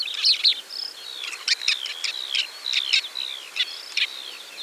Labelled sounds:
Eurasian Tree Sparrow (Passer montanus)
- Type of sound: flight call
- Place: Kabansky District, Buryatiya Republits, Russian Federation
- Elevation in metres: 460
- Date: 2019-06-22 05:00